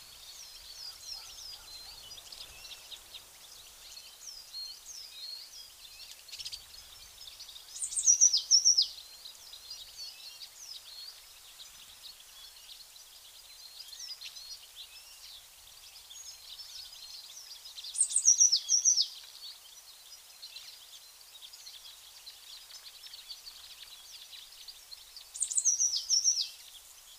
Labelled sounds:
Eurasian Blue Tit (Cyanistes caeruleus)
- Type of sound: call